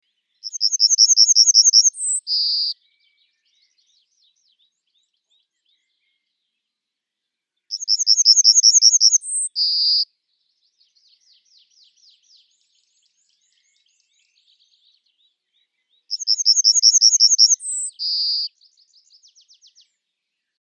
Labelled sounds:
Yellowhammer (Emberiza citrinella)
- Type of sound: song
- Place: Vaucelles, Namur, Belgium
- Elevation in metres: 190
- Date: 2018-05-21